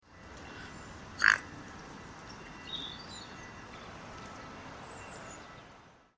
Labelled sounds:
Mute Swan (Cygnus olor)
- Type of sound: call
- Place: Genneper Parken, Eindhoven, Noord-Brabant, Netherlands
- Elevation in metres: 20
- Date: 2024-02-27 09:55